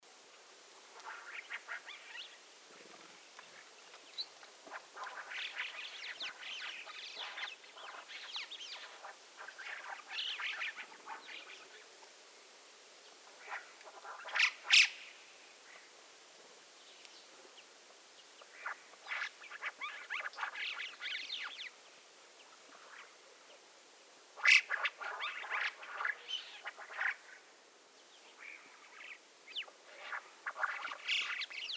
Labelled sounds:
Alpine Chough (Pyrrhocorax graculus)
- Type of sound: song
- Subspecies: graculus
- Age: adult
- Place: Oukaimeden, Al Haouz, Marrakech-Safi, Morocco
- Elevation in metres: 2600
- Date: 2022-12-13 08:37
- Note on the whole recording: Two individuals "singing" on rooftops